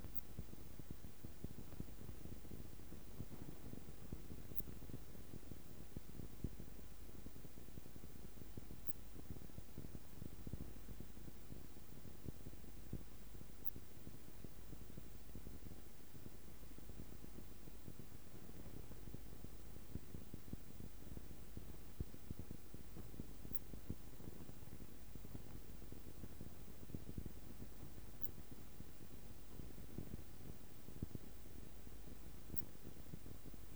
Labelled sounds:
Mediterranean Katydid (Phaneroptera nana)
- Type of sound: calling song
- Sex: male
- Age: adult
- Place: banks of Morava near Grdelicha-Sc, Serbia
- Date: 1982-09-08
- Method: studio recording
- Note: Filename: pnna8201_125.wav; light: position-detection lamp; tape no.: R82-2